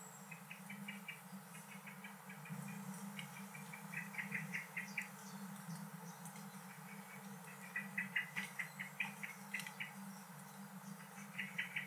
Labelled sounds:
Common Blackbird (Turdus merula)
- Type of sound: call